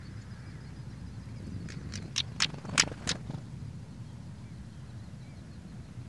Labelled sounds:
European Stonechat (Saxicola rubicola)
- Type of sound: flight call
- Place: Derrynafinnia, County Cork, Ireland
- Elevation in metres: 0
- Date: 2022-09-23 07:30